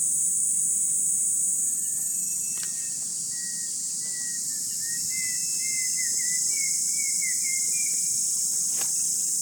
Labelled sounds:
Banded Bay Cuckoo (Cacomantis sonneratii)
- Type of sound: song
- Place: Dadra and Nagar Haveli Wildlife Sanctuary, India
- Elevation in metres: 60
- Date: 2022-04-30 09:00